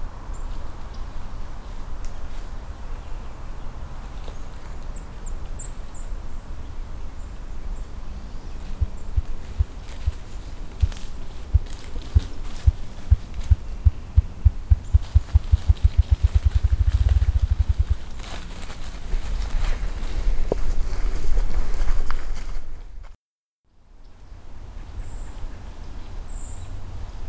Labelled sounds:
Ruffed Grouse (Bonasa umbellus)
- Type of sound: drumming